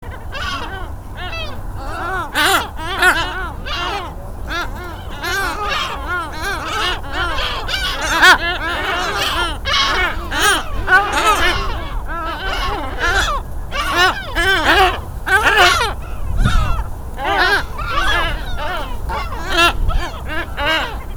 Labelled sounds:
Pallas's Gull (Ichthyaetus ichthyaetus)
- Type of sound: call
- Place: Alekseevskiy rayon, Respublika Tatarstan, Russian Federation
- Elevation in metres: 50
- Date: 2016-05-02 11:00